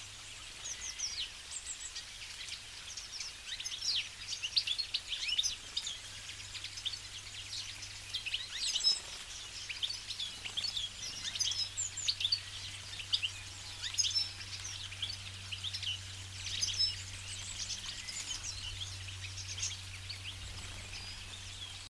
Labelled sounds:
European Goldfinch (Carduelis carduelis)
- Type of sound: call